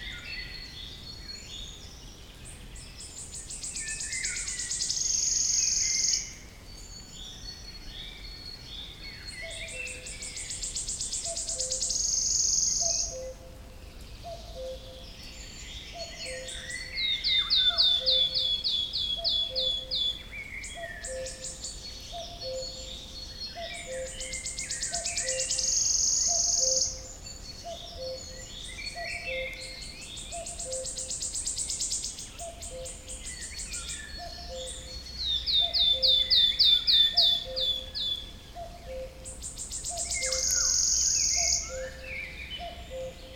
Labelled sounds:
Wood Warbler (Phylloscopus sibilatrix)
- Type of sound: song